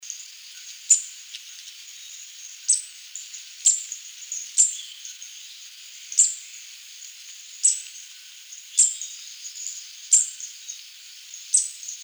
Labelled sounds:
White-browed Foliage-gleaner (Anabacerthia amaurotis)
- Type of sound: call
- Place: Serra do Mar State Park. Santa Virgínia, Brazil
- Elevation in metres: 900
- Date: 1998-12-29 11:38
- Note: montane forest - 2 birds